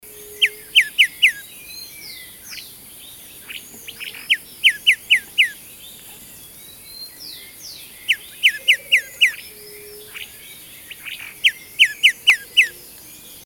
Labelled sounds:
White-winged Becard (Pachyramphus polychopterus)
- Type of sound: song
- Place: Turvo, Turvo, Paraná, Brazil
- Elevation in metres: 1000
- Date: 2014-11-25 06:16